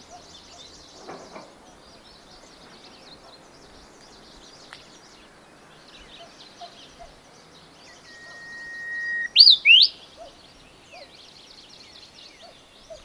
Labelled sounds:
Brown-flanked Bush Warbler (Horornis fortipes)